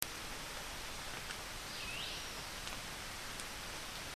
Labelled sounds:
Dusky Piha (Lipaugus fuscocinereus)
- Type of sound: song
- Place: La Aurora, Galan, Yariguies, Santander, Colombia
- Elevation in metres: 2700